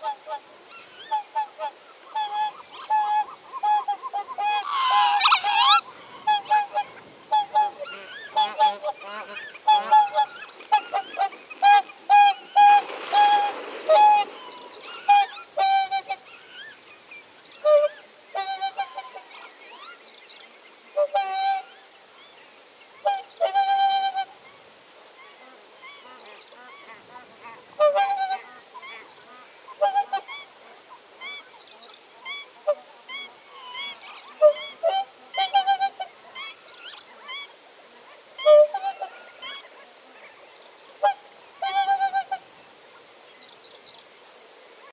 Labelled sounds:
Whooper Swan (Cygnus cygnus)